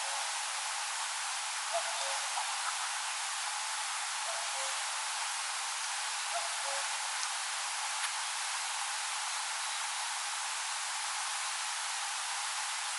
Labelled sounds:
Common Cuckoo (Cuculus canorus)
- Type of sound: song